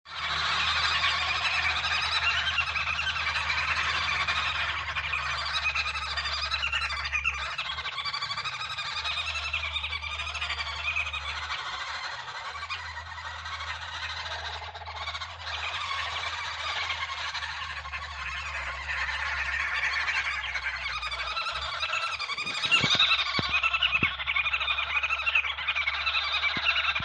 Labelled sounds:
Green Wood Hoopoe (Phoeniculus purpureus)
- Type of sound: call
- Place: Mandegee farm, oloitoktok, Kenya
- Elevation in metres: 1500
- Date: 2020-08-12 9:15